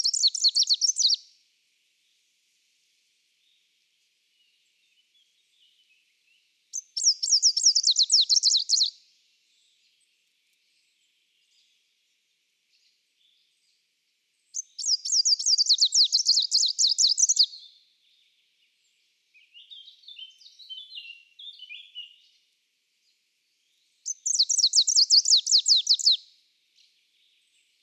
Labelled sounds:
Greenish Warbler (Phylloscopus trochiloides)
- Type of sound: song